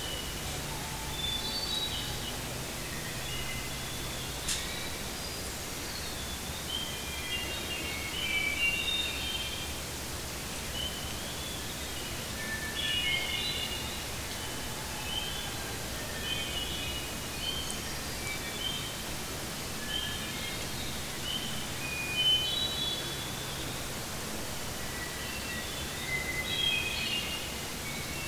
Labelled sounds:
Hermit Thrush (Catharus guttatus)